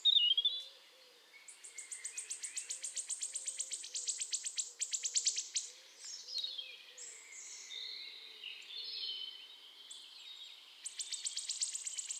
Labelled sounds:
Wood Warbler (Phylloscopus sibilatrix)
- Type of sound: song